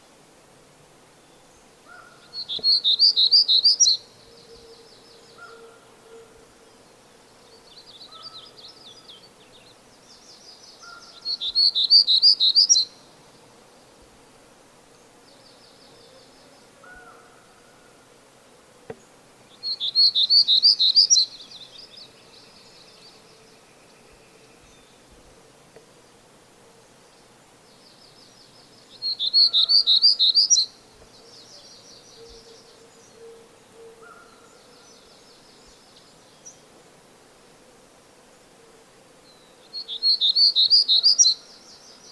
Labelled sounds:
Black-throated Grey Warbler (Setophaga nigrescens)
- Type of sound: song